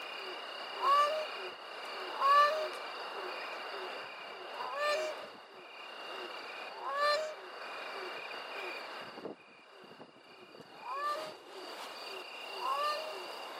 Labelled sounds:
Grey Crowned Crane (Balearica regulorum)
- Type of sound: flight call
- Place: Mount Fletcher, Drakensberg District, Eastern Cape, South Africa
- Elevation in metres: 1000
- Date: 2016-10-21 18:30
- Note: Bird heard flying back to the roost after dark in late spring